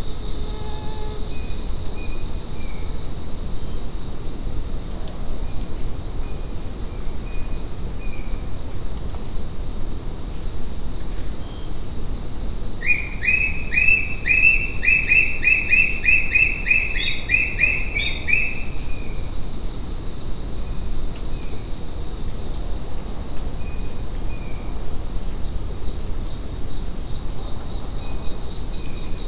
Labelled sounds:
Black Hawk-Eagle (Spizaetus tyrannus)
- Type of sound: call